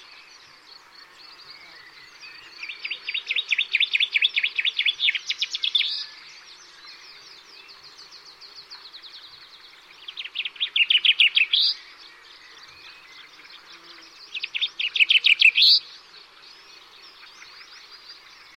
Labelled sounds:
Common Chaffinch (Fringilla coelebs)
- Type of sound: song